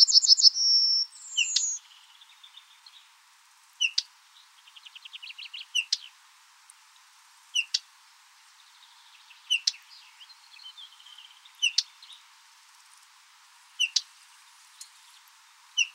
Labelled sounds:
Whinchat (Saxicola rubetra)
- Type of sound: call